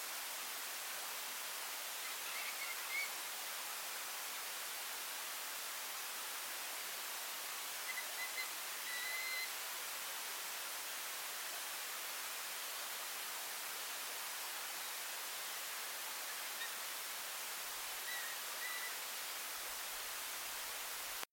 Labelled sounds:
Eurasian Stone-curlew (Burhinus oedicnemus)
- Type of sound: flight call, nocturnal flight call
- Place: Thorncombe Street, Surrey, England, United Kingdom
- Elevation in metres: 110
- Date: 2019-08-04 01:43